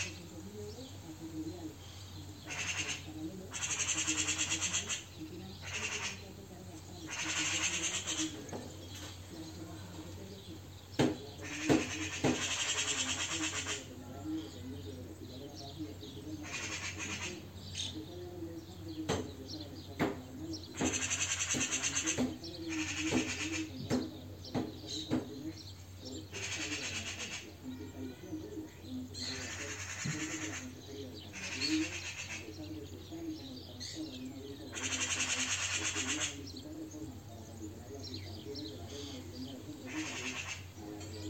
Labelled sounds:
Eurasian Magpie (Pica pica)
- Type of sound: call